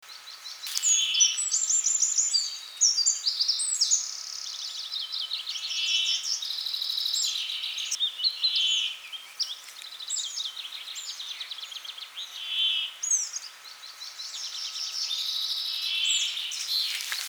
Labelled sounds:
Brambling (Fringilla montifringilla)
- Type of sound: song
- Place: Hel, pucki, pomorskie, Poland
- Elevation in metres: 10
- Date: 2018-06-02 09:30